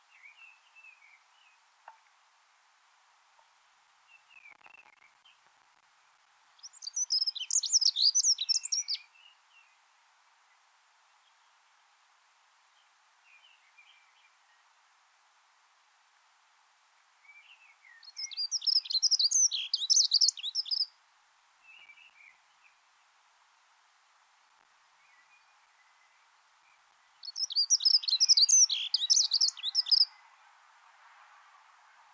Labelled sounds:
Dunnock (Prunella modularis)
- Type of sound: song